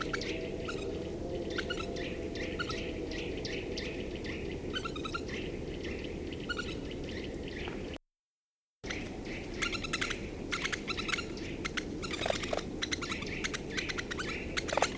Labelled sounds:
Lesser Spotted Woodpecker (Dryobates minor)
- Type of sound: call, duet
- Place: Eka, Trögden, Uppland, Sweden
- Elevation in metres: 0
- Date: 2021-01-31 12:13